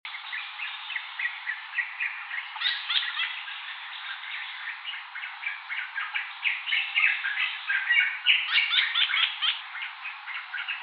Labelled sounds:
Grey-backed Camaroptera (Camaroptera brevicaudata)
- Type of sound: call
- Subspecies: griseigula
- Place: Gwassi Hills, Kenya
- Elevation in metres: 2130
- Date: 2014-11-03 14:30
- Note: Originally a mystery but seems likely to be the Camaroptera